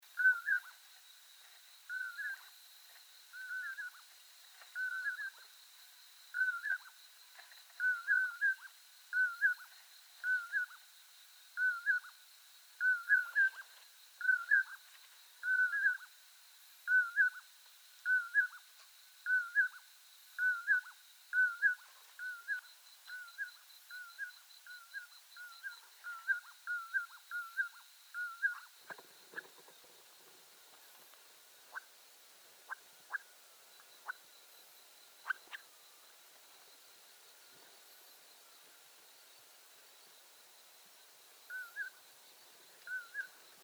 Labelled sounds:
Common Poorwill (Phalaenoptilus nuttallii)
- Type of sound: call, song
- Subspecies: adustus
- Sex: female, male
- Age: adult
- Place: Leslie Canyon National Wildlife Refuge, Cochise County, Arizona, United States
- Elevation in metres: 1400
- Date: 2022-09-06 05:20
- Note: song from two males, grip calls of female that flew in at close range